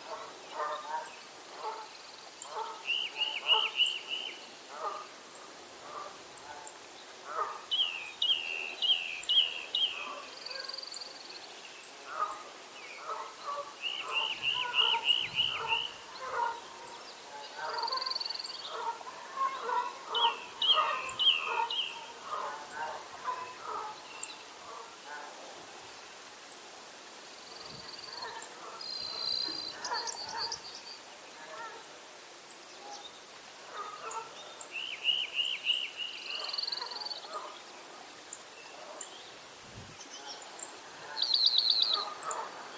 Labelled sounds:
Rock Wren (Salpinctes obsoletus)
- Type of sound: song